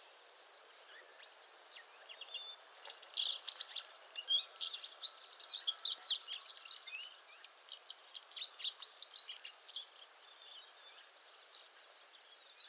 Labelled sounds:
Lawrence's Goldfinch (Spinus lawrencei)